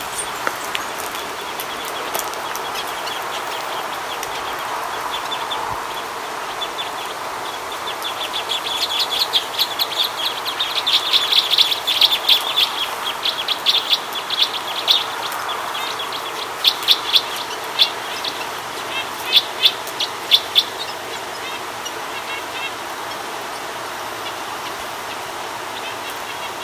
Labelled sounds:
Red Crossbill (Loxia curvirostra)
- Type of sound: call
- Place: Wickenburg Community Hospital-Pharmacy parking lot, Wickenburg, Maricopa County, Arizona, United States
- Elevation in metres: 650
- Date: 2017-11-12 12:30